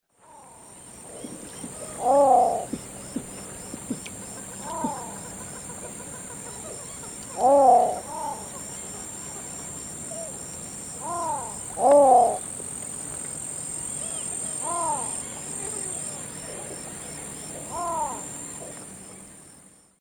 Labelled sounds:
Least Bittern (Ixobrychus exilis)
- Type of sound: songs
- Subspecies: peruvianus
- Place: Manabí: La Segua marsh (Chone lakes), Ecuador
- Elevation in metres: 20
- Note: Moore et al. 2013: Bird Sounds of Ecuador DVD 2 birds counter-singing